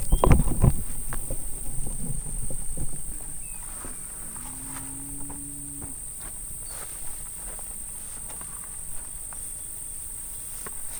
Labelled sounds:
Ibera Seedeater (Sporophila digiacomoi)
- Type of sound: song